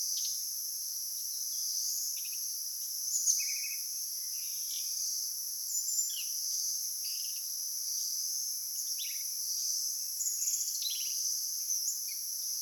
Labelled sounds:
Hill Blue Flycatcher (Cyornis whitei)